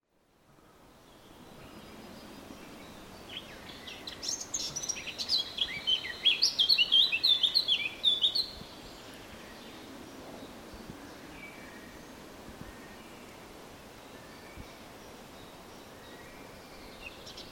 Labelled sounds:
Eurasian Blackcap (Sylvia atricapilla)
- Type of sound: aberrant, song
- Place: Naturpark Stromberg-Heuchelberg, Baden-Württemberg, Germany
- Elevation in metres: 300
- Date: 2017-05-13 14:00
- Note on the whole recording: Normal song with the exception of aberrant intro at 2:56. Perched on tree (5-6 metres high) in deciduous forest. Cut 1 of 2 / recording 1 of 3. Same bird as XC370572 and XC370574. Aberrant songs in Naturpark Stromberg / Heuchelberg